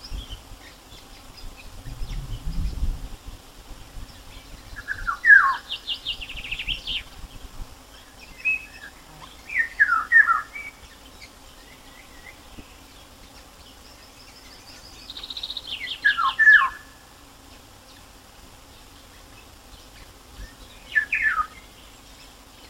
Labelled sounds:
Eurasian Golden Oriole (Oriolus oriolus)
- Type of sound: song